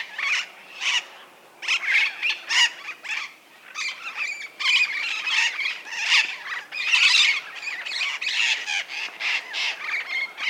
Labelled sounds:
Slender-billed Parakeet (Enicognathus leptorhynchus)